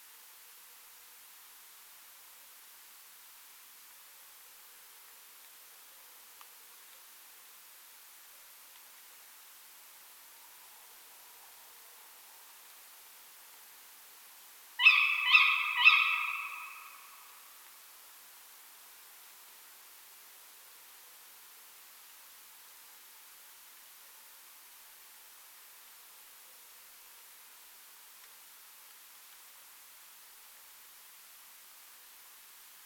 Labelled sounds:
Tawny Owl (Strix aluco)
- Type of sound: call